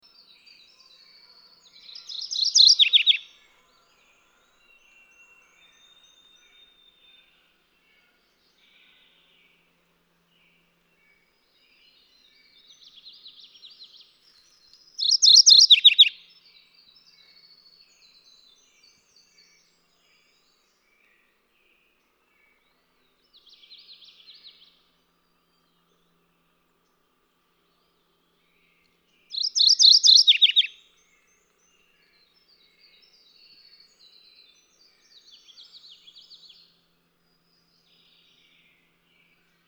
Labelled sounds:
Mourning Warbler (Geothlypis philadelphia)
- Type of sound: song
- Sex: male
- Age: adult
- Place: 21 Mile Rd, Chippewa County, Michigan, United States
- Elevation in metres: 190
- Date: 2021-05-29 06:31
- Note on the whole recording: The bird began singing from within pines approximate 6m above ground before moving to an exposed perch in a dead quaking aspen approximately 9m above ground, where it sang for the majority of the recording